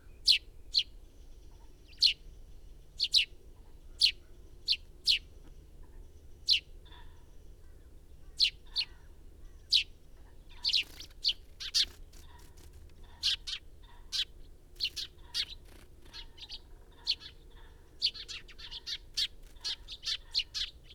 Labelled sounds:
Eurasian Tree Sparrow (Passer montanus)
- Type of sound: call